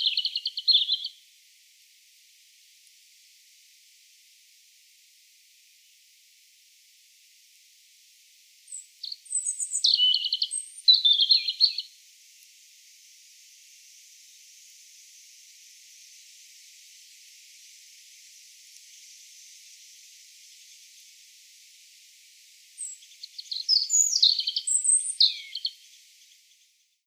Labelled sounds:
European Robin (Erithacus rubecula)
- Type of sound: song